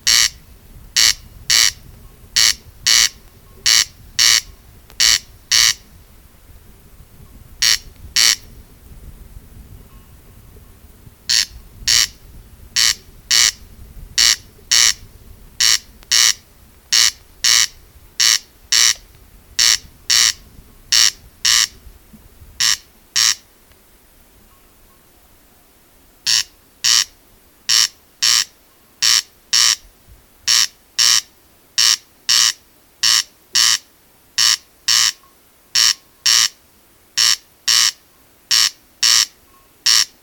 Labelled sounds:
Corn Crake (Crex crex)
- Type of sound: song